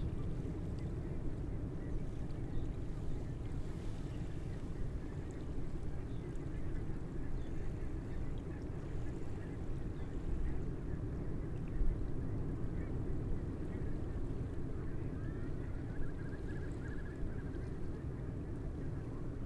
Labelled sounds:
Pink-footed Goose (Anser brachyrhynchus)